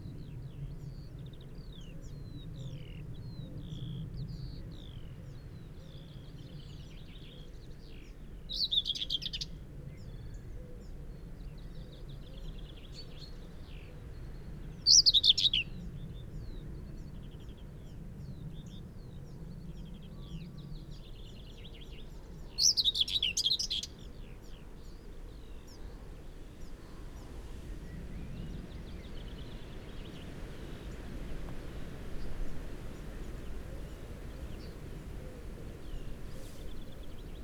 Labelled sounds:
Common Whitethroat (Curruca communis)
- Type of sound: song